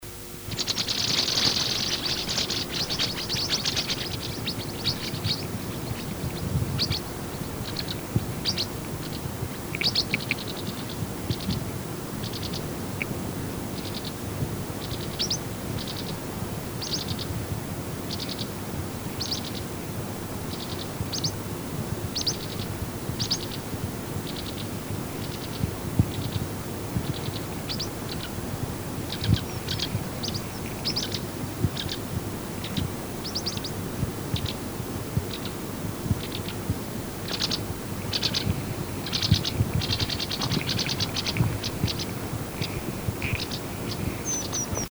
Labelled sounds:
Grey-hooded Parakeet (Psilopsiagon aymara)
- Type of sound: call
- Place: La Paz: La Paz Canyon 3200 m, Bolivia
- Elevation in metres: 3200
- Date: 1987-04-26